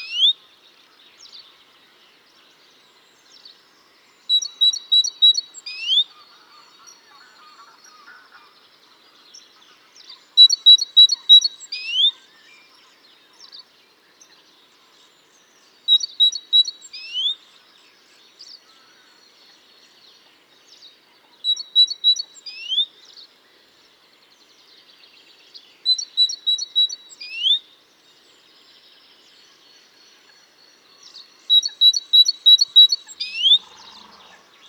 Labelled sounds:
Great Tit (Parus major)
- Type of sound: song